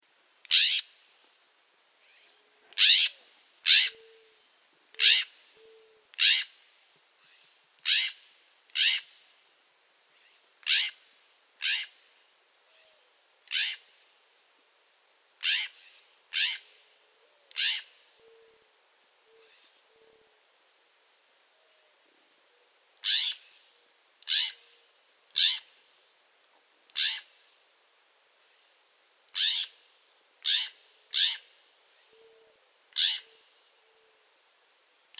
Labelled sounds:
California Scrub Jay (Aphelocoma californica)
- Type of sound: call
- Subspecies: obscura
- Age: adult
- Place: Mike's Sky Rancho, Sierra San Pedro Martir, Baja California, Mexico
- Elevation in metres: 1200
- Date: 2021-05-19 05:19
- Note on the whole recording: interval shortened at 0:39, after which calls from the mate or neighbor of the first bird; interval shortened at 1:07, with more from the same area